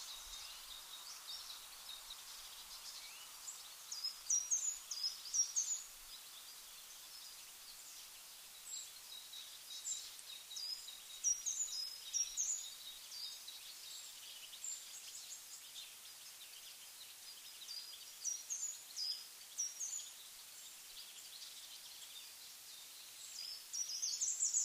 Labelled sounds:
Short-toed Treecreeper (Certhia brachydactyla)